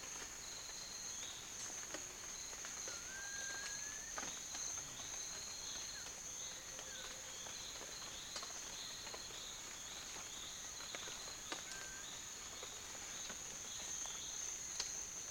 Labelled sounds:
Salvin's Curassow (Mitu salvini)
- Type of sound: call